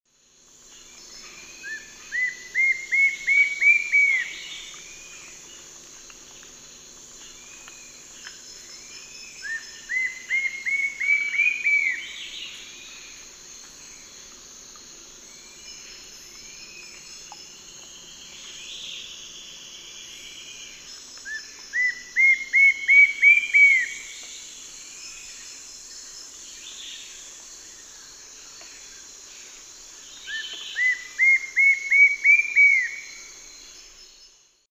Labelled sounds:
Citron-bellied Attila (Attila citriniventris)
- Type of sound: song
- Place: Orellana: Laguna Añangu ('Napo Wildlife Center'), s-bank Río Napo, Ecuador
- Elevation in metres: 235